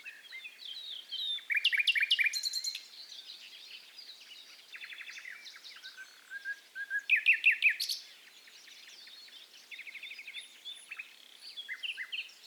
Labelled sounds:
Common Nightingale (Luscinia megarhynchos)
- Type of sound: song